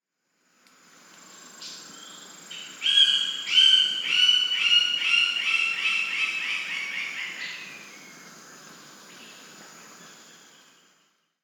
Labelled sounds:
Bay Woodpecker (Blythipicus pyrrhotis)
- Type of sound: song
- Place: Thi Nuey Station, Thung Yai Naresuan Wildlife Sanctuary, Thailand
- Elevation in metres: 800
- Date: 2017-12-08 10:00